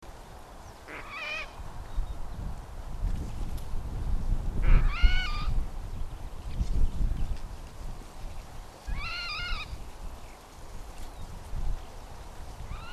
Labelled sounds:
Water Rail (Rallus aquaticus)
- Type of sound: call
- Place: Lakenheath, Suffolk, United Kingdom
- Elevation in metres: 100
- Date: 2010-04-06